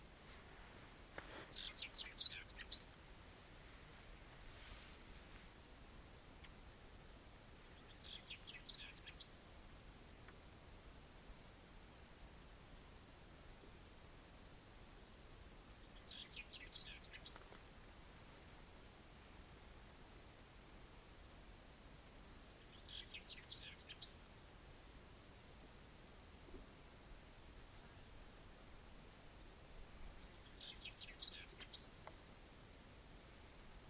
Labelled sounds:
Lark-like Bunting (Emberiza impetuani)
- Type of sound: song
- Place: Camdeboo Local Municipality (near Graaff-Reinet), Western District, Eastern Cape, South Africa
- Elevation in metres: 850
- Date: 2020-08-16 10:00